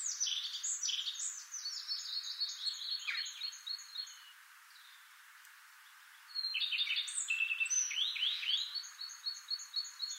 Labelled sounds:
Common Redstart (Phoenicurus phoenicurus)
- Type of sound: song